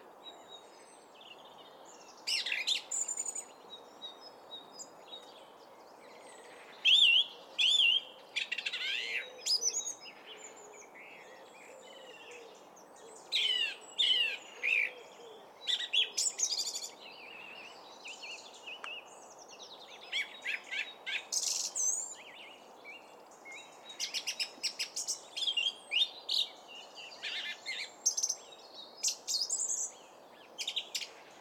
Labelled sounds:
Song Thrush (Turdus philomelos)
- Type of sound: song